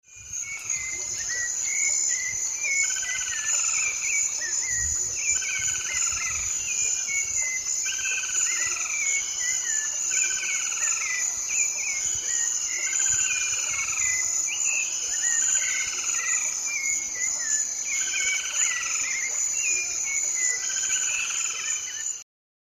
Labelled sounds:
Cocoa Thrush (Turdus fumigatus)
- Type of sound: song
- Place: crique Limonade amont, Saül, French Guiana
- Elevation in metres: 210
- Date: 2007-11-12 06:00